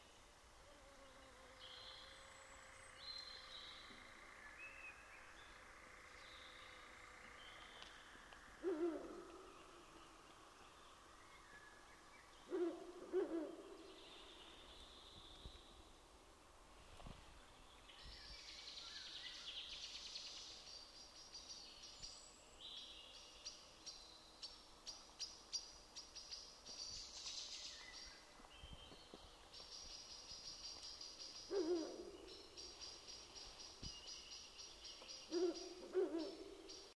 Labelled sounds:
Ural Owl (Strix uralensis)
- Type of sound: song